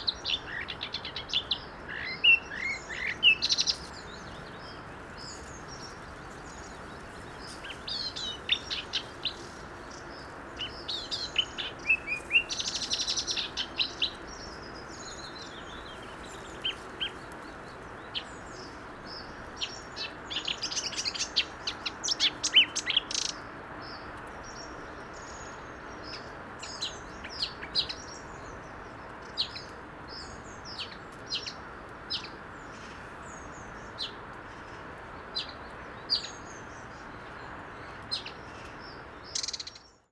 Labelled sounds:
Marsh Warbler (Acrocephalus palustris)
- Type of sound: song